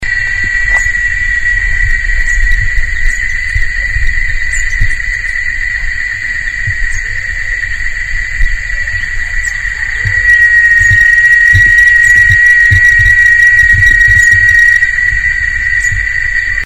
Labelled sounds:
Scrub Tanager (Stilpnia vitriolina)
- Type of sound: song
- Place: Municipio de Pandi, Carretera Pandi-Icononzo (Cundinamarca), Colombia
- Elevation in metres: 1200
- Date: 2009-08-20 08:00